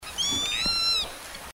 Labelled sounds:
Northern Lapwing (Vanellus vanellus)
- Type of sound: call
- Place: India Kaziranga National Park, Sohola Beel, Assam, India
- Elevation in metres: 70
- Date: 2012-11-25 08:00